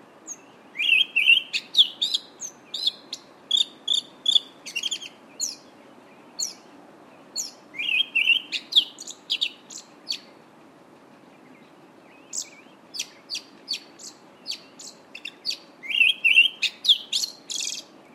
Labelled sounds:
Olive Thrush (Turdus olivaceus)
- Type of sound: song